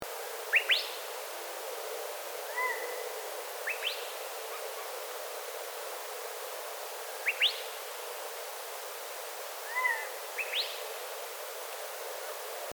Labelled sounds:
Curve-billed Thrasher (Toxostoma curvirostre)
- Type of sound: call
- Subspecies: palmeri
- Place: Saguaro National Park, Western Unit, Pima Co., Arizona, United States
- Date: 2008-02-22 16:00